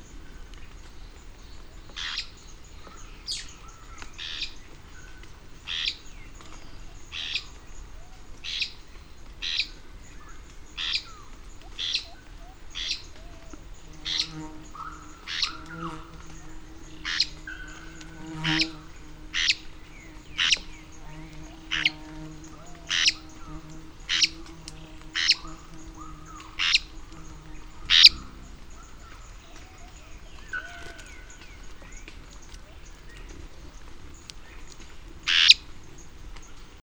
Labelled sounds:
Dusky-tailed Antbird (Drymophila malura)
- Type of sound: call